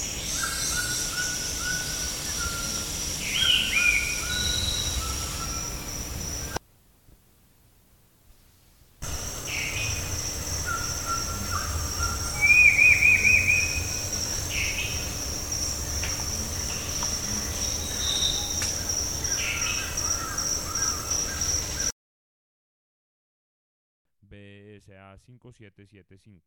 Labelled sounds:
Lawrence's Thrush (Turdus lawrencii)